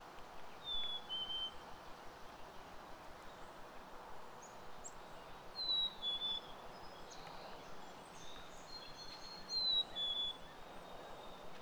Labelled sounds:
Black-capped Chickadee (Poecile atricapillus)
- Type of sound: call, song
- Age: adult
- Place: State Game Lands 282, Warren County, Pennsylvania, United States
- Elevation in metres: 380
- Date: 2019-07-14 07:30